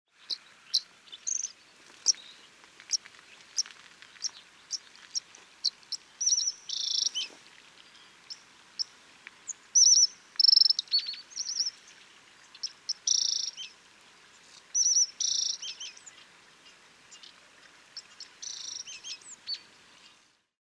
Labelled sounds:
Robin Accentor (Prunella rubeculoides)
- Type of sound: song
- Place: Er La pass, Qinghai, China
- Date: 2019-07-11 10:00